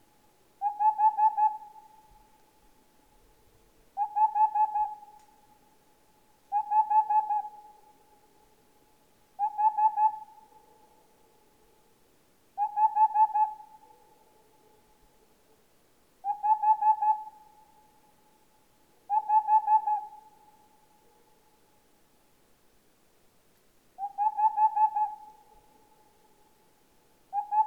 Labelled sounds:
Boreal Owl (Aegolius funereus)
- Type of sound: song
- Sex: male
- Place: Gmina Michałowo (near Sokole), białostocki, Podlaskie Voivodeship, Poland
- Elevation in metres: 180
- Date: 2014-04-05 21:00